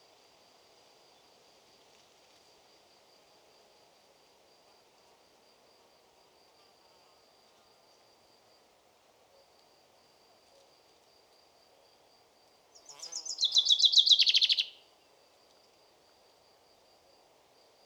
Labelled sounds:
Common Chaffinch (Fringilla coelebs)
- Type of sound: song